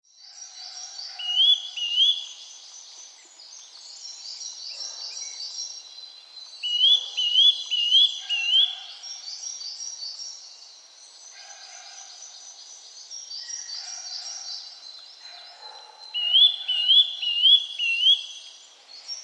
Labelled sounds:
Eurasian Nuthatch (Sitta europaea)
- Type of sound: call
- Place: Pedralba, Portor, A Baña, A Coruña, Galicia, Spain
- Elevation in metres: 260
- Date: 2022-03-26 11:00
- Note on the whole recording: Slow series of whistles at a rate of two per second